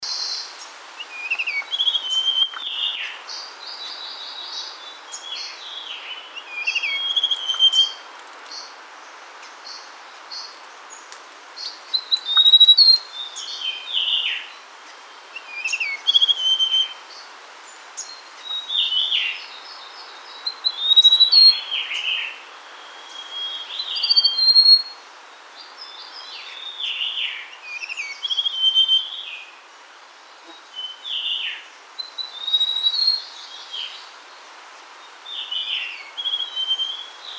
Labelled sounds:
Mountain Tailorbird (Phyllergates cucullatus)
- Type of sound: song
- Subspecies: coronatus
- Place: Mt Bidoup peak, Vietnam
- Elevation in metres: 2300
- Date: 2014-03-06 08:33
- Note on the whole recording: Two birds on this track